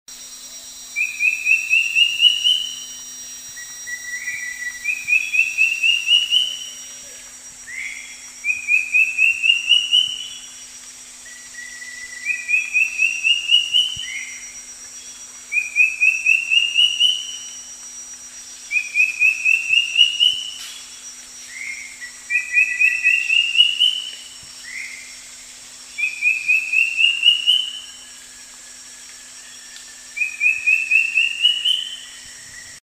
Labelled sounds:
Square-tailed Drongo-Cuckoo (Surniculus lugubris)
- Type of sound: song
- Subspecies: brachyurus
- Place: Borneo Rainforest Lodge, Danum Valley, Sabah, Borneo, Malaysia
- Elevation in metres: 150
- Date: 2008-06-20